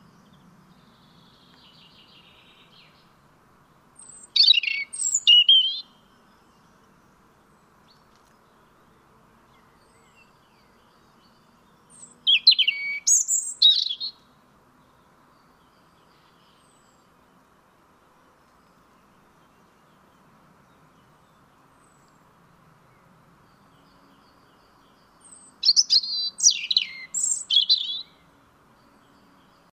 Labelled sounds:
European Robin (Erithacus rubecula)
- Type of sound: song